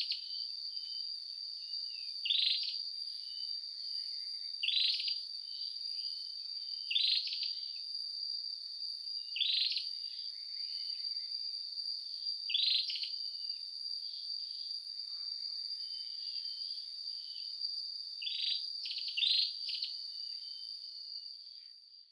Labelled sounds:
Dark-necked Tailorbird (Orthotomus atrogularis)